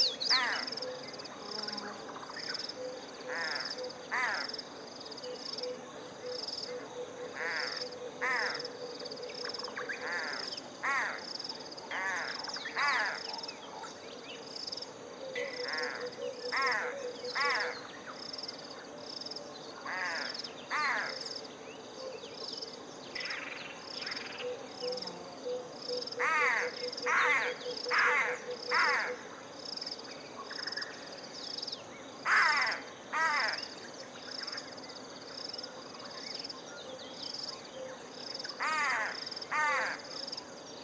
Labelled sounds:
Broad-billed Roller (Eurystomus glaucurus)
- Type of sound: song